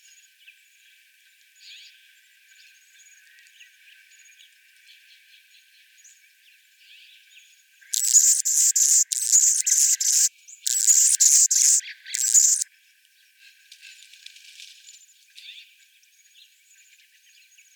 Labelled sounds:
Anna's Hummingbird (Calypte anna)
- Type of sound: Song